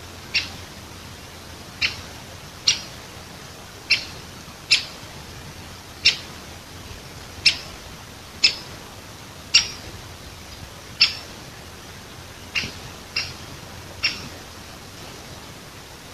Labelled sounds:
Great Spotted Woodpecker (Dendrocopos major)
- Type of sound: call